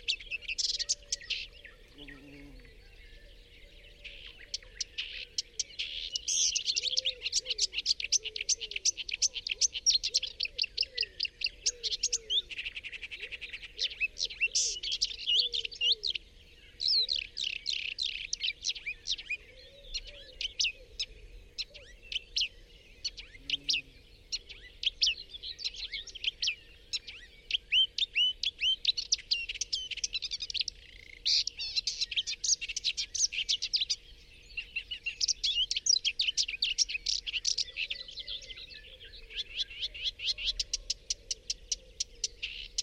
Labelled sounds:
Marsh Warbler (Acrocephalus palustris)
- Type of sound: song